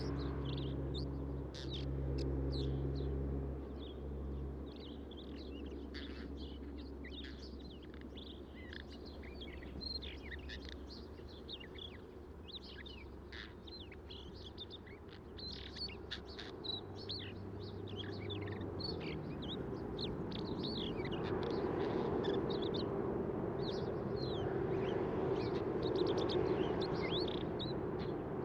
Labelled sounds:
Red-tailed Wheatear (Oenanthe chrysopygia)
- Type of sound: song